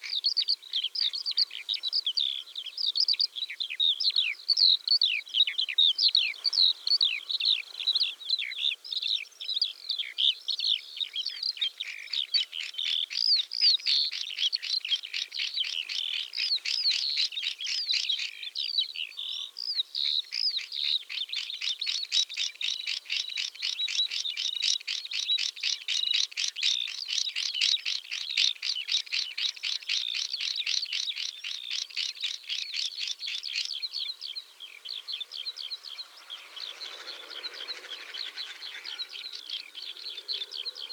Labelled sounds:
Swinhoe's Snipe (Gallinago megala)
- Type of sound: song